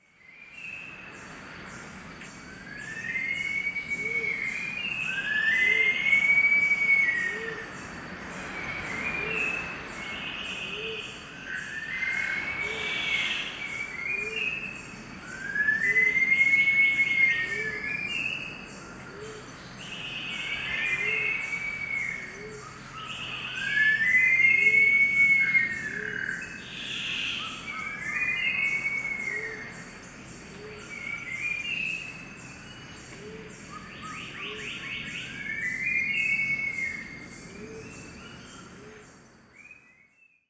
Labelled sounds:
Green-backed Kingfisher (Actenoides monachus)
- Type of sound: song
- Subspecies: monachus
- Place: Sulawesi: Tangkoko lowlands, Indonesia
- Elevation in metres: 30
- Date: 2018-05-02 05:00